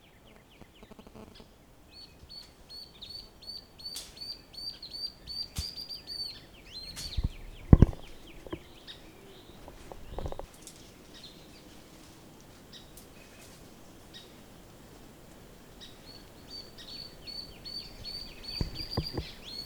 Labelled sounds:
Pied Puffbird (Notharchus tectus)
- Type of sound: song